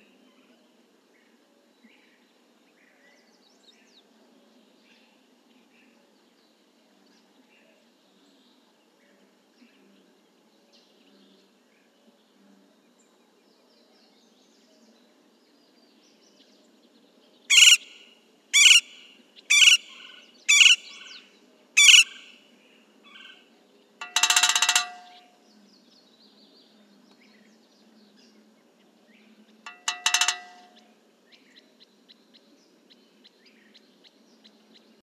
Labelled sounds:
Gila Woodpecker (Melanerpes uropygialis)